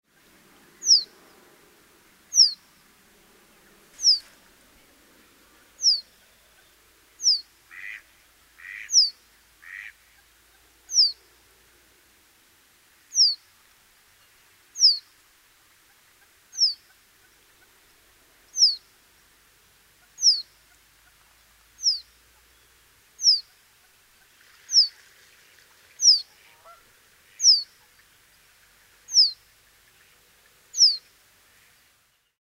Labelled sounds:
Common Reed Bunting (Emberiza schoeniclus)
- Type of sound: call
- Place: Netherlands Buytenpark west, Zoetermeer, ZH, Netherlands
- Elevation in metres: -4
- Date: 2011-03-14 12:40